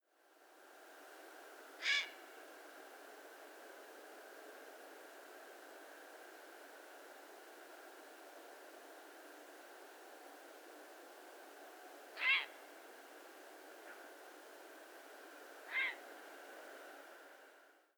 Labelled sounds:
Grey Heron (Ardea cinerea)
- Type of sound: flight call, nocturnal flight call
- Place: Tychy Hetmańska (near Tychy), Tychy, śląskie, Poland
- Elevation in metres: 260
- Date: 2020-08-06 01:45